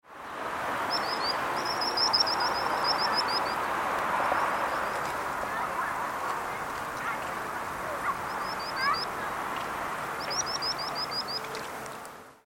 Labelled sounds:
Common Sandpiper (Actitis hypoleucos)
- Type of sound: flight call
- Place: A Braña, Vilanova de Arousa, Pontevedra, Galicia, Spain
- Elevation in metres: 10
- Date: 2021-08-20 21:00